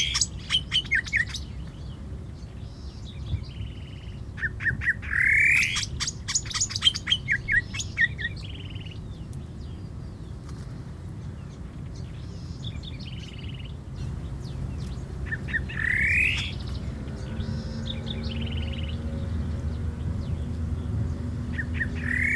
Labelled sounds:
Blue-grey Saltator (Saltator coerulescens)